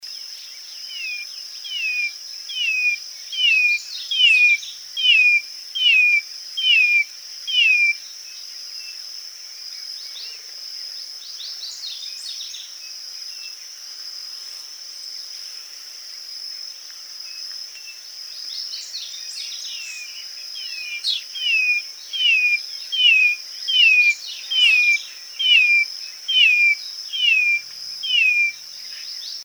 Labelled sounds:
White-bellied Seedeater (Sporophila leucoptera)
- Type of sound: song
- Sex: male
- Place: Ubatuba. Ubatumirim, Brazil
- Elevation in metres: 0
- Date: 2011-01-23 06:41
- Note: marsh